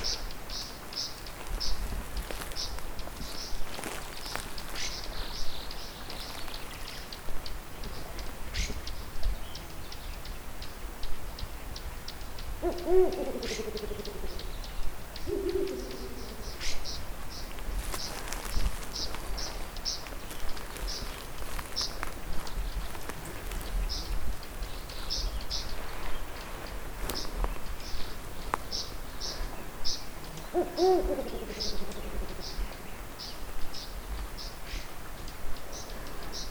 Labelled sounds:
Lesser Horned Owl (Bubo magellanicus)
- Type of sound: song